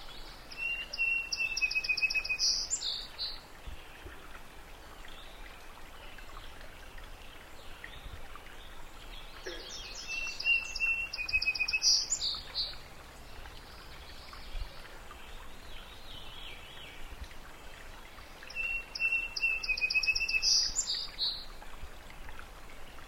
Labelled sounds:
Song Sparrow (Melospiza melodia)
- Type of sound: song